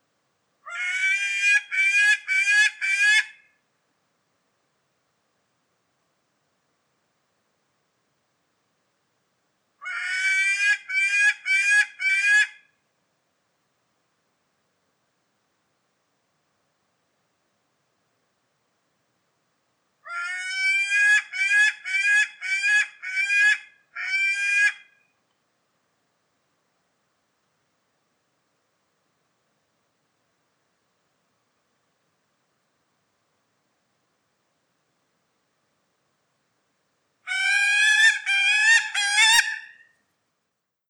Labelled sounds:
Gyrfalcon (Falco rusticolus)
- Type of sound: call